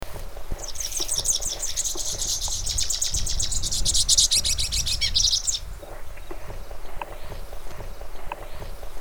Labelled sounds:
Greater Yellow Finch (Sicalis auriventris)
- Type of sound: flight call, song
- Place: Cerro Curamalal (Serranías de Ventania), Pdo. Saavedra, Pcia. Buenos Aires, Argentina
- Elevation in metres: 950
- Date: 2015-11-30 10:00